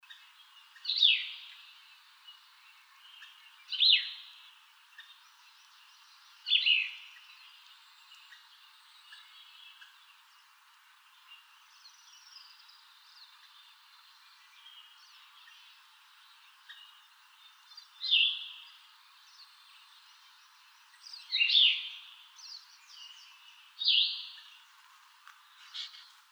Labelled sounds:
Cassin's Vireo (Vireo cassinii)
- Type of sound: song
- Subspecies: cassinii
- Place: Trout Creek, Wells Gray Provincial Park, British Columbia, Canada
- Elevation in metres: 750
- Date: 2014-06-28 05:19